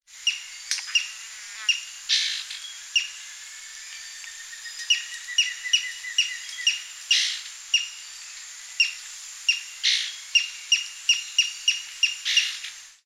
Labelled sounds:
Yellow-billed Jacamar (Galbula albirostris)
- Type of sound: call
- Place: Lower Rio Caura area, Bolivar, Venezuela
- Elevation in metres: 50
- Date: 1993-10-30
- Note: ID certainty 100%. (Archiv. tape 5 side A track 22 seq. B)